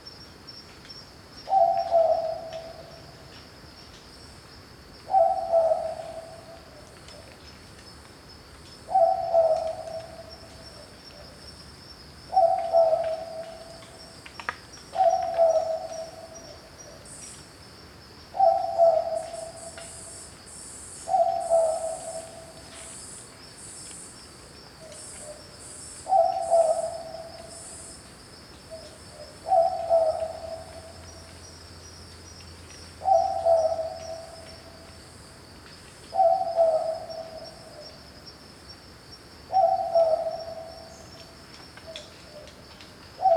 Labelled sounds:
Australian Boobook (Ninox boobook)
- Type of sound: song